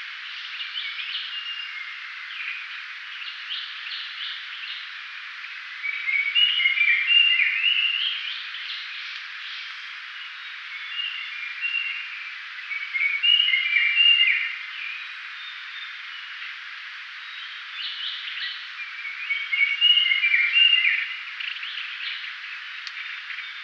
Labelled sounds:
Dapple-throat (Arcanator orostruthus)
- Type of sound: song